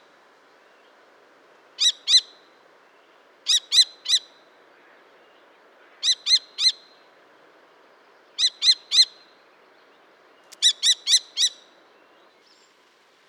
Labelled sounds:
Common Kestrel (Falco tinnunculus)
- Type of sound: alarm call